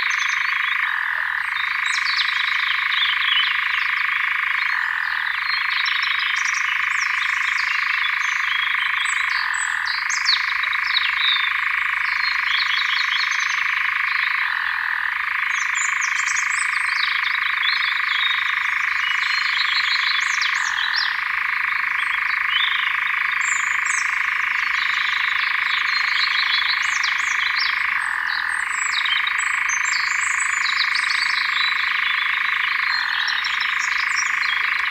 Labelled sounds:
European Nightjar (Caprimulgus europaeus)